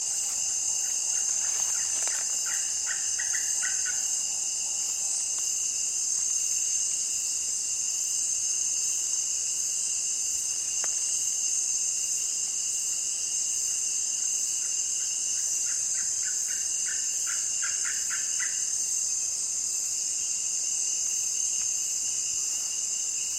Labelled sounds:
Yellow-whiskered Greenbul (Eurillas latirostris)
- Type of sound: call, song
- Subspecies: congener
- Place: Walk into 'Abrafo forest'. From track W of R82. Near Odumase Abrafo. Near Kakum NP, Twifo, Central, Ghana
- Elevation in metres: 190
- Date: 2017-11-25 17:27
- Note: Call/song. With Yellow-billed Turaco in background